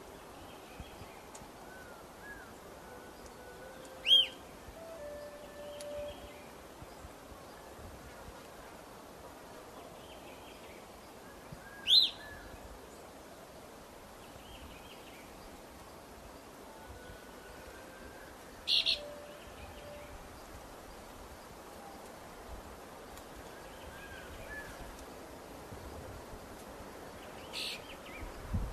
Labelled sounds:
White-crested Elaenia (Elaenia albiceps)